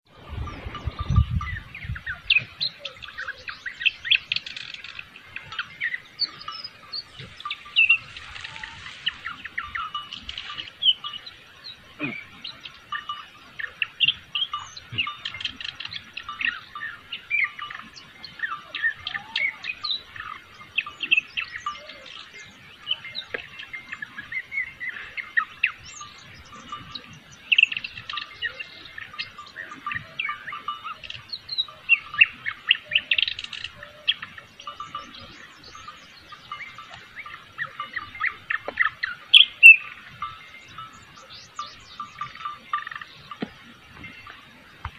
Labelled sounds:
Upcher's Warbler (Hippolais languida)
- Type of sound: call
- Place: Mandegee farm, oloitoktok, Kenya
- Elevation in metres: 1500
- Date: 2020-12-06 11:33